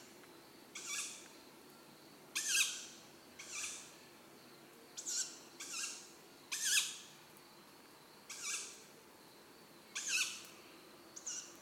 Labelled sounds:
Tawny Owl (Strix aluco)
- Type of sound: begging call